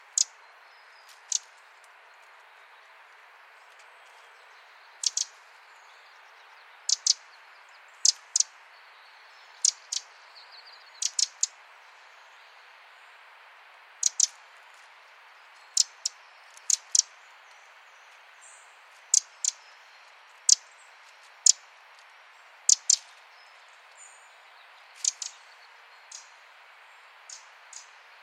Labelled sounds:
Eurasian Wren (Troglodytes troglodytes)
- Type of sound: call
- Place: Hauptfriedhof (near Frankfurt am Main), Darmstadt, Hessen, Germany
- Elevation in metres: 130
- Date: 2018-11-12 10:00